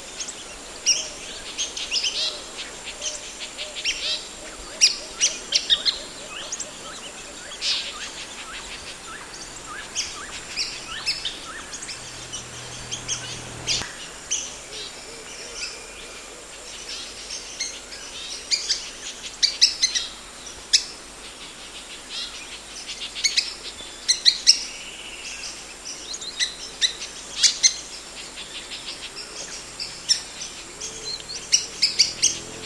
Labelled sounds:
Scaly-breasted Honeyeater (Lichmera squamata)
- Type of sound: call